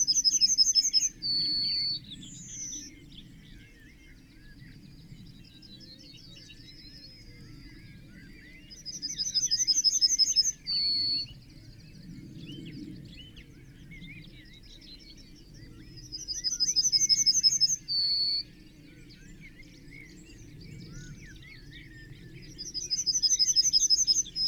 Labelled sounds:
Yellowhammer (Emberiza citrinella)
- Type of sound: song